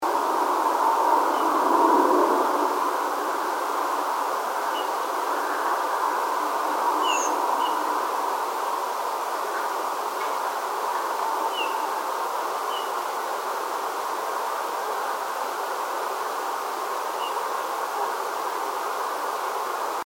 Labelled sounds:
Eurasian Bullfinch (Pyrrhula pyrrhula)
- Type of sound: nocturnal flight call
- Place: Great Britain (near Hexham), Northumberland, England, United Kingdom
- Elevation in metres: 150
- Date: 2021-11-15 03:00